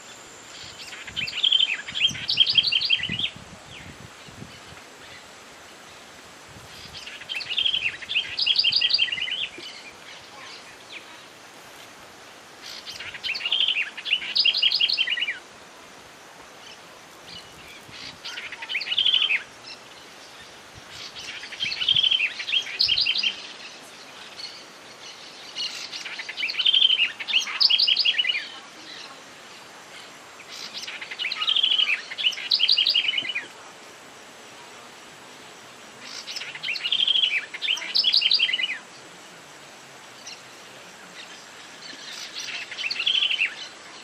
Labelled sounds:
House Wren (Troglodytes aedon)
- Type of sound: song
- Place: Monte Alegre, Comunidade Tinguizal Kalunga, Goiás, Brazil
- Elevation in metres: 460
- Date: 2023-03-23 10:13